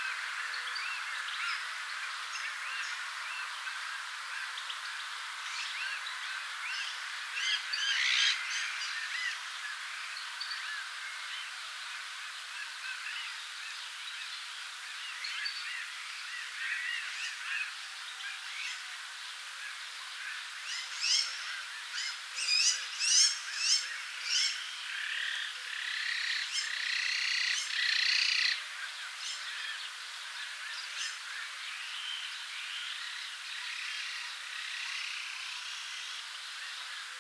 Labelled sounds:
Iberian Magpie (Cyanopica cooki)
- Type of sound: call